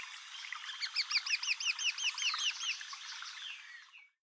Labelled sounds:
Yellow-cheeked Becard (Pachyramphus xanthogenys)
- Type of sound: call
- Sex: female
- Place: El Chorro, Zamora-Chinchipe, Ecuador
- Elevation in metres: 950
- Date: 2015-01-10 09:30